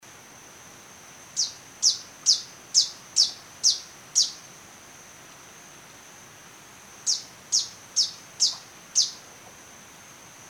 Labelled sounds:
Brown Violetear (Colibri delphinae)
- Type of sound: song
- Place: Zamora-Chinchipe: Filo de Chumbiriatza, tepui 4.5 km SW Las Orchideas, above "Cabañas Yankuam", Nangaritza Valley, Ecuador
- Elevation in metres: 1550
- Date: 2007-04-08 15:00